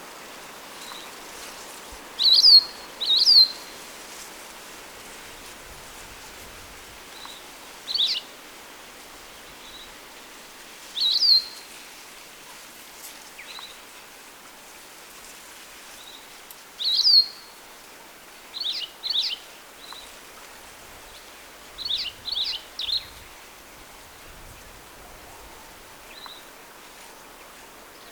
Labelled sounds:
Protea Canary (Crithagra leucoptera)
- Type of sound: call